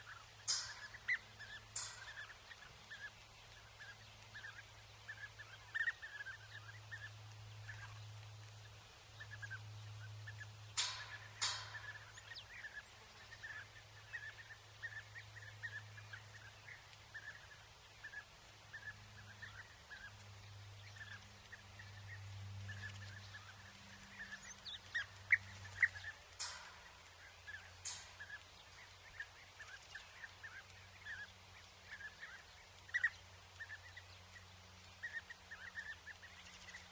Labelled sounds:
European Bee-eater (Merops apiaster)